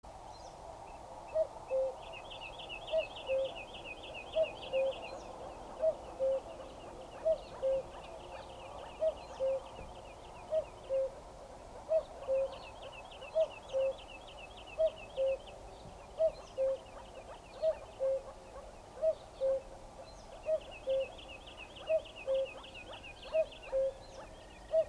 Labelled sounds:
Common Cuckoo (Cuculus canorus)
- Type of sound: song
- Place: Purovsky District, Yamalo-Nenets Autonomous Okrug, Russian Federation
- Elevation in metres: 120
- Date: 2018-06-09 22:00